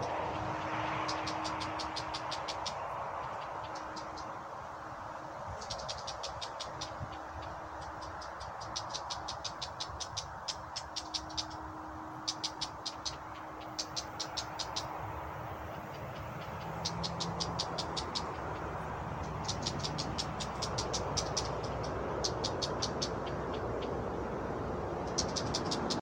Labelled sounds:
Red-backed Shrike (Lanius collurio)
- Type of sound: alarm call